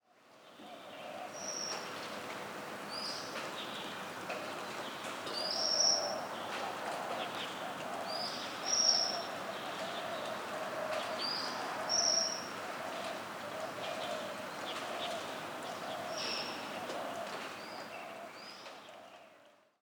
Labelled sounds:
Ryukyu Minivet (Pericrocotus tegimae)
- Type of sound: call, flight call
- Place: Tianlin Community, Shanghai, China
- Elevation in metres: 10
- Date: 2022-12-04 09:58
- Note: unattended recording, urban habitat, light rain most likely ID, based on similar pitch, pattern and quality as in XC341962 and XC685883 same individual as in XC765933 recorded synchronously from different recorder position uncommon winter vagrant in Shanghai